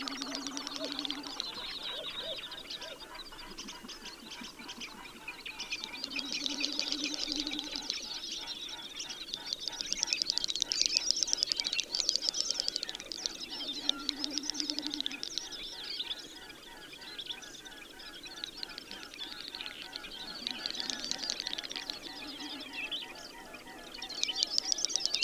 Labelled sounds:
Great Snipe (Gallinago media)
- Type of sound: song